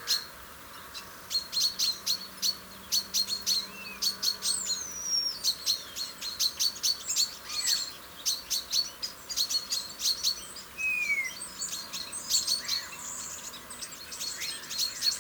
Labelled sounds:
Common Chaffinch (Fringilla coelebs)